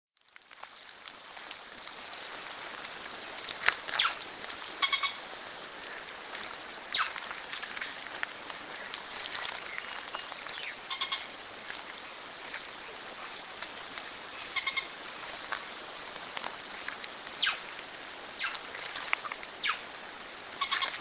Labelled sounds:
Plush-crested Jay (Cyanocorax chrysops)
- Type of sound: call
- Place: Eldorado, Mato Grosso do Sul state, Brazil
- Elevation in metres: 340
- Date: 2007-07-09 10:10